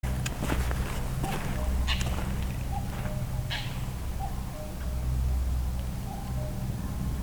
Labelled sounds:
Oriental Dollarbird (Eurystomus orientalis)
- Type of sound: flight call
- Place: Gornyy Khutor, Chernigovskiy rayon, Primorskiy kray, Russian Federation
- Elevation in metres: 180
- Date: 2015-05-20 11:00